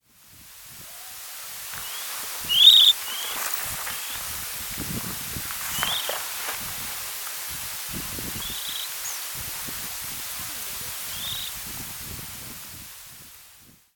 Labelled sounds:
Thick-billed Lark (Ramphocoris clotbey)
- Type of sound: call
- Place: Tagdilt Track, Boumalne du Dades, Morocco
- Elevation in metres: 1600
- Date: 2019-10-09 12:00